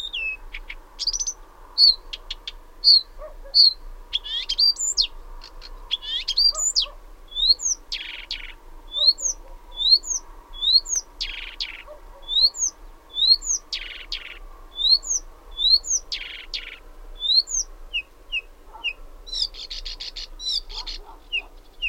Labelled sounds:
Blyth's Reed Warbler (Acrocephalus dumetorum)
- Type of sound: song